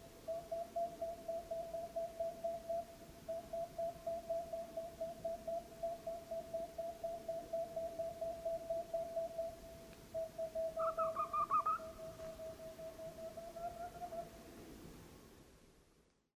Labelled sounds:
Boreal Owl (Aegolius funereus)